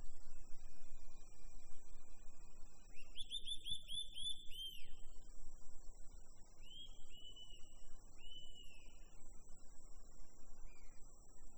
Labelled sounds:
Todd's Sirystes (Sirystes subcanescens)
- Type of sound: song
- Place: Embranchement piste Crique Naï, French Guiana
- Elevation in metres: 80
- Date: 2023-04-04 09:00